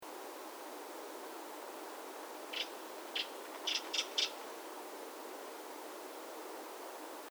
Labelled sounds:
Redwing (Turdus iliacus)
- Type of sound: alarm call, call
- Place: Mortel, Mook en Middelaar, Limburg, Netherlands
- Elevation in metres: 20
- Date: 2021-10-12 23:13